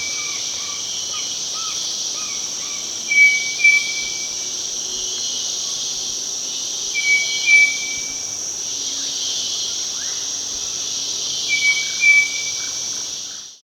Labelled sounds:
Striped Cuckoo (Tapera naevia)
- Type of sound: song